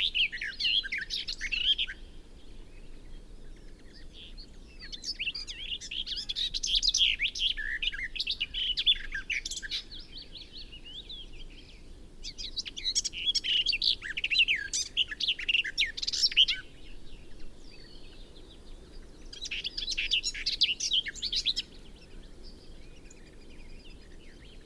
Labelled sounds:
Garden Warbler (Sylvia borin)
- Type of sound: song